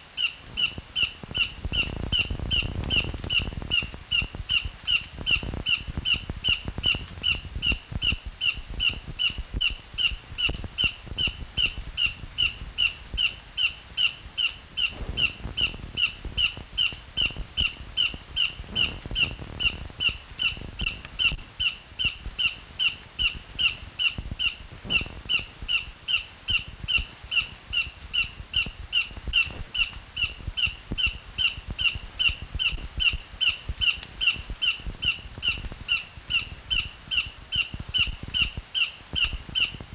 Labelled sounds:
Choco Tapaculo (Scytalopus chocoensis)
- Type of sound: song